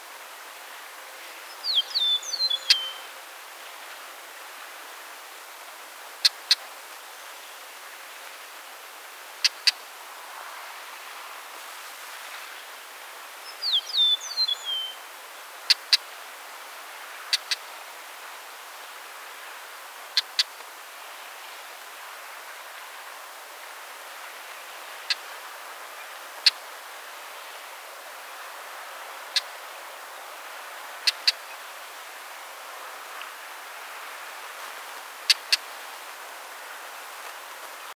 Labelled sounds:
Brewer's Blackbird (Euphagus cyanocephalus)
- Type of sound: call